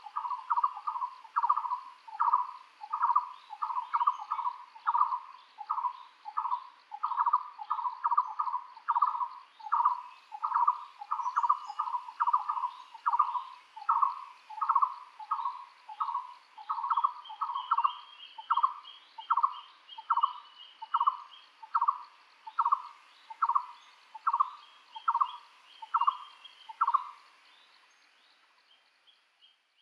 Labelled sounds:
Blue-throated Barbet (Psilopogon asiaticus)
- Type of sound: song